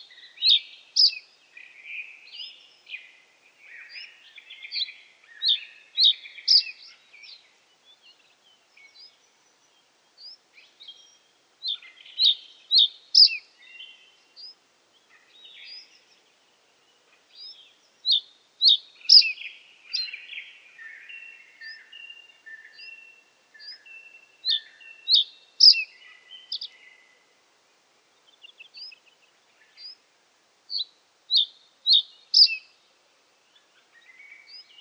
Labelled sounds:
Common Reed Bunting (Emberiza schoeniclus)
- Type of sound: song